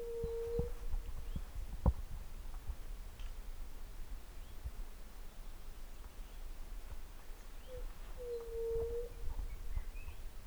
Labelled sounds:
White-tipped Dove (Leptotila verreauxi)
- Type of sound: song